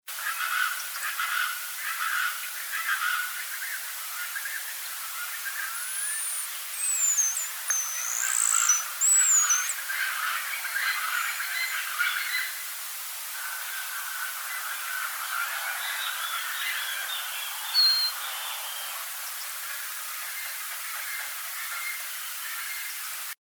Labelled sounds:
Bronzed Cowbird (Molothrus aeneus)
- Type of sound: call, song
- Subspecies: aeneus
- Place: Santa Ana NWR, Texas, United States
- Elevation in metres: 30
- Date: 1997-04-17 10:20
- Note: Natural song and calls from a male perched on exposed top of a tree about 6-8m up. Probably the quiet 'dik-dik' before song and for certain the louder 'tew' note after are from this bird